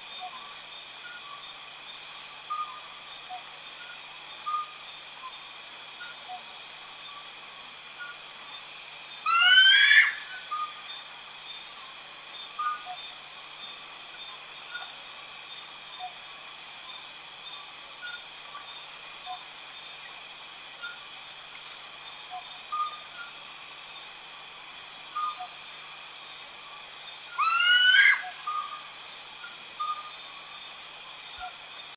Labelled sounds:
Buffy Fish Owl (Ketupa ketupu)
- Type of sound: call